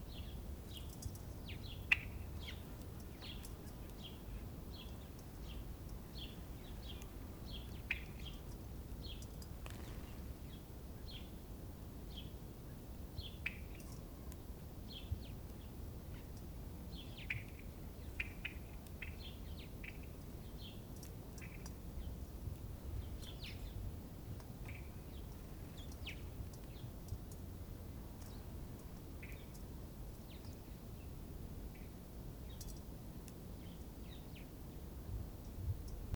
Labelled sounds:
Red-winged Blackbird (Agelaius phoeniceus)
- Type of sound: call